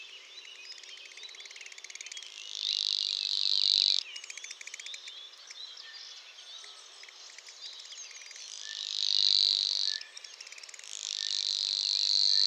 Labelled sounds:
Savi's Warbler (Locustella luscinioides)
- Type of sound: call, song
- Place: Gif-sur-Yvette, Essonne, Île-de-France, France
- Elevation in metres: 70
- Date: 2020-05-30 05:30